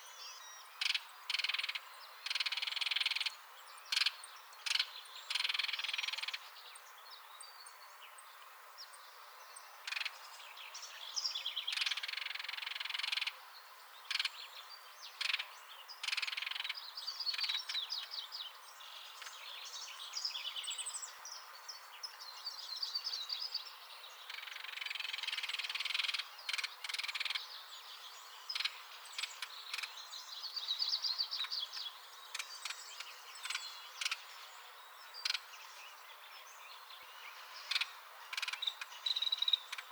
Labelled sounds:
Hooded Oriole (Icterus cucullatus)